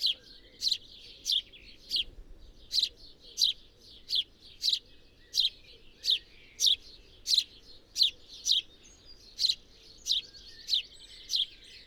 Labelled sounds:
House Sparrow (Passer domesticus)
- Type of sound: song